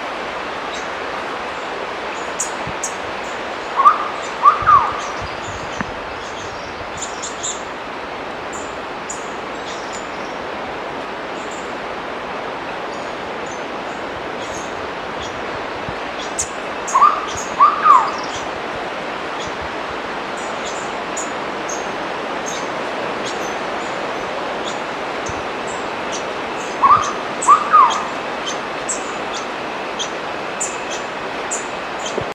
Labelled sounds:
Hooded Berryeater (Carpornis cucullata)
- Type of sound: song